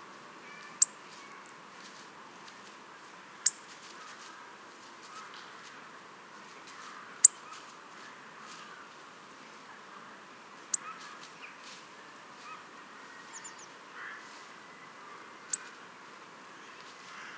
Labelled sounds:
Hawfinch (Coccothraustes coccothraustes)
- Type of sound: call